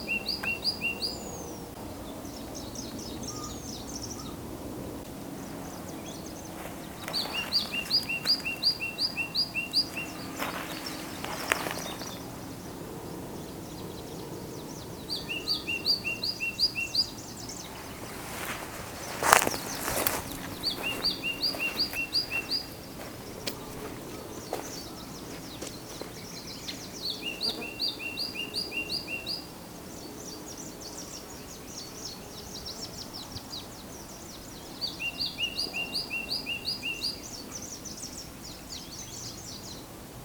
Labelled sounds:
Great Tit (Parus major)
- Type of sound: song